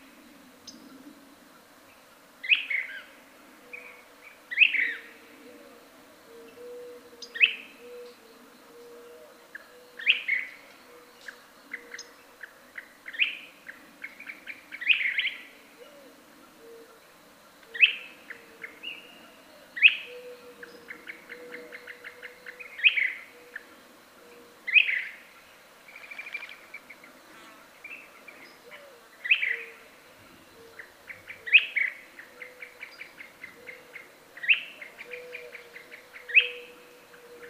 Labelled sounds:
Brown-crested Flycatcher (Myiarchus tyrannulus)
- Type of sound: call